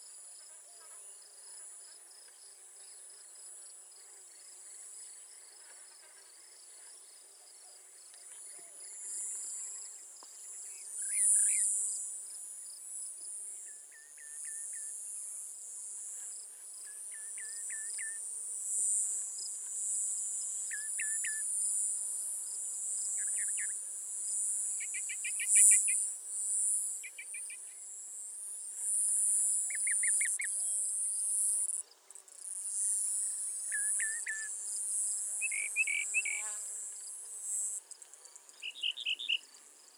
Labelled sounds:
Northern Mockingbird (Mimus polyglottos)
- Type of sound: song